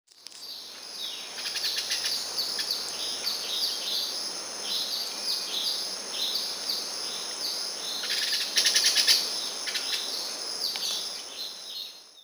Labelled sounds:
Red-crowned Ant Tanager (Habia rubica)
- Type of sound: call
- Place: El Diamante, Tarrazu, Puntarenas, Costa Rica
- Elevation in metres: 900
- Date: 2015-10-05 09:30
- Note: El Diamante, Esquipulas-Quepos. Foraging with varios ant birds, woodcreepers and others